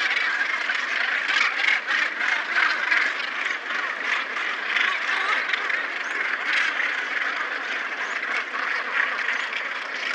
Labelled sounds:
Northern Gannet (Morus bassanus)
- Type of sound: call